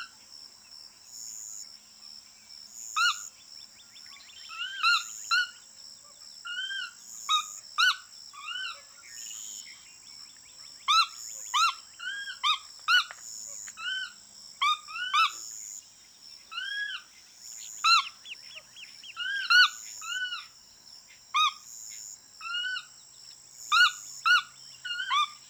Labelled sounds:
Sora (Porzana carolina)
- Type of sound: call